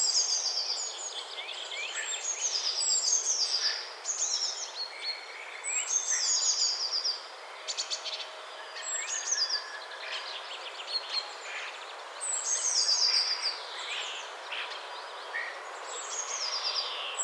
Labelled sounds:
European Green Woodpecker (Picus viridis)
- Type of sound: song